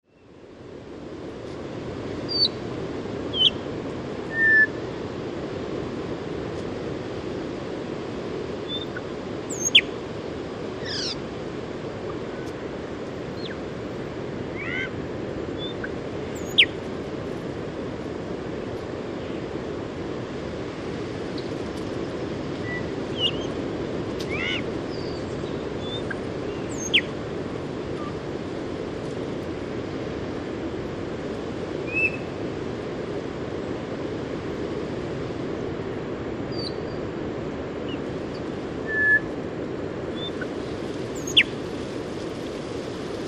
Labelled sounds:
Samoan Starling (Aplonis atrifusca)
- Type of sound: song
- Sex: male
- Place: Upolu, Saleapaga, Western Samoa
- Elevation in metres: 1
- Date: 2012-07-11 11:27
- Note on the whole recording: Bird singing from the top of a dead tree